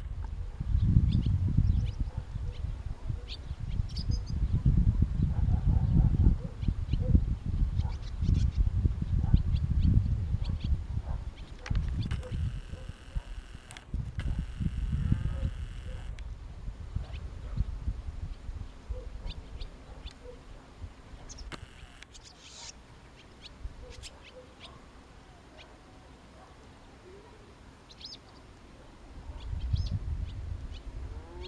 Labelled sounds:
Barn Swallow (Hirundo rustica)
- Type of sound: call